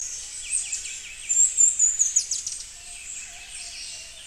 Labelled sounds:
Stripe-throated Hermit (Phaethornis striigularis)
- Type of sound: flight call
- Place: Bonampak, Chiapas, Mexico
- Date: 2003-04-09 08:15